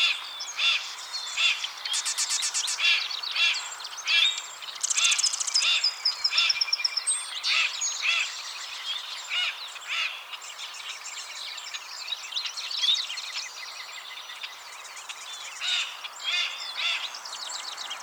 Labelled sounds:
Ridgway's Rail (Rallus obsoletus)
- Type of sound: call
- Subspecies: levipes
- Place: Upper Newport Bay Nature Preserve, Orange County, California, United States
- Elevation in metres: 0
- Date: 2015-05-17 06:20